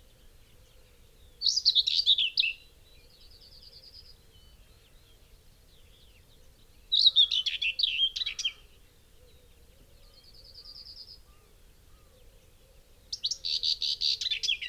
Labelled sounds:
Common Whitethroat (Curruca communis)